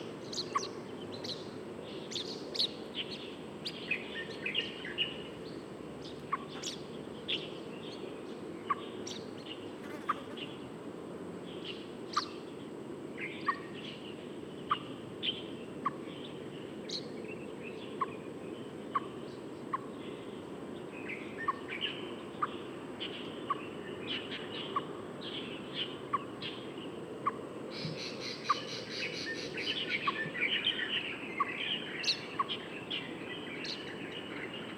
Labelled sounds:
Taiwan Barbet (Psilopogon nuchalis)
- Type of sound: song
- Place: Taiwan, Chiayi City, Taiwan Province
- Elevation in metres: 140
- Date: 2019-10-24 14:16
- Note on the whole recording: Sound Device Mixpre 3+ Telinga PRO-8 with Stereo MK2 microphone and 22" parabola